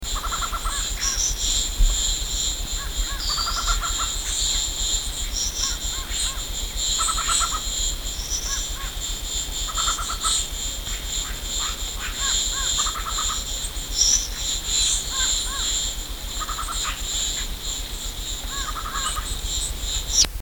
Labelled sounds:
Sooretama Slaty Antshrike (Thamnophilus ambiguus)
- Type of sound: song
- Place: Bahia; Fazenda Ouro Verde, Brazil
- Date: 2004-02-03